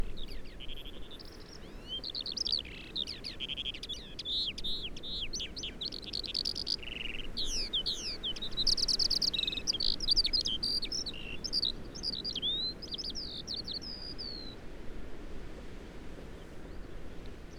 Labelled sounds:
Eurasian Skylark (Alauda arvensis)
- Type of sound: song
- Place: Ryedale District (near West Heslerton), North Yorkshire, England, United Kingdom
- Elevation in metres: 170
- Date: 2017-05-03 07:06